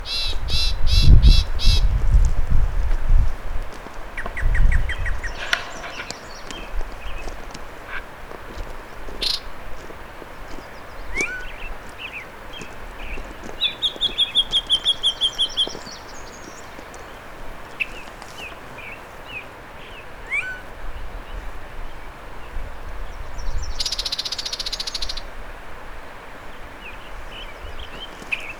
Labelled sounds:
Yellow-breasted Chat (Icteria virens)
- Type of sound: song
- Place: Ellensburg, Kittitas County, Washington, United States
- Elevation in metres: 400
- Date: 2018-05-13 06:30